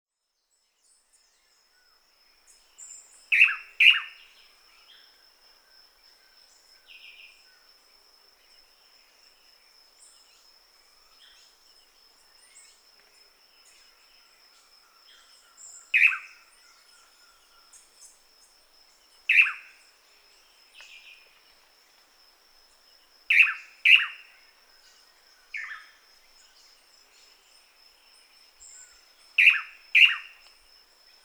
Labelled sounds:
Blue Manakin (Chiroxiphia caudata)
- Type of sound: canto
- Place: RPPN Serra Bonita, Brazil
- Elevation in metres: 865
- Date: 2019-09-02 09:55